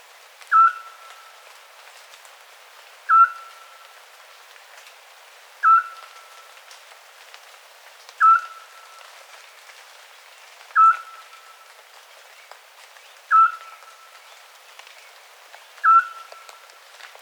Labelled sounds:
Eurasian Scops Owl (Otus scops)
- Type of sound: song